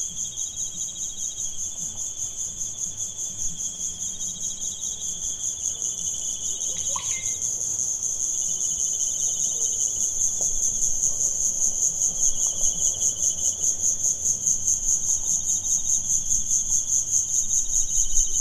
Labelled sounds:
Russet-backed Oropendola (Psarocolius angustifrons)
- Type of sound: song